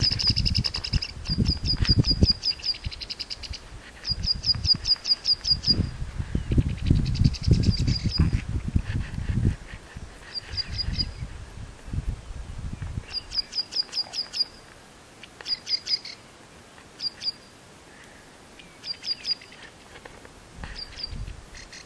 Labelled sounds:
Karoo Prinia (Prinia maculosa)
- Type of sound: alarm call, call
- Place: Golden Gate Highlands National Park, Thabo Mofutsanyane, Free State, South Africa
- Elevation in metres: 2200
- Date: 2009-10-20 12:30
- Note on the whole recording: Giving "krrr-krrr" alarm calls